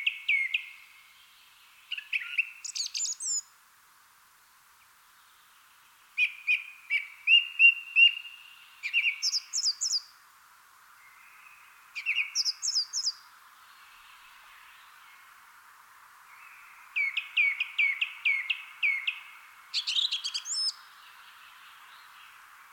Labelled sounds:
Song Thrush (Turdus philomelos)
- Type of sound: song